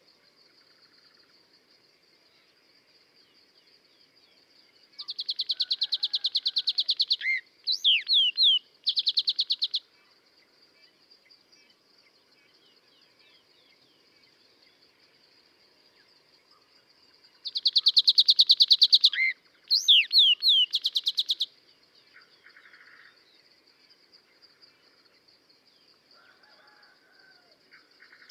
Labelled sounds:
Littoral Rock Thrush (Monticola imerina)
- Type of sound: song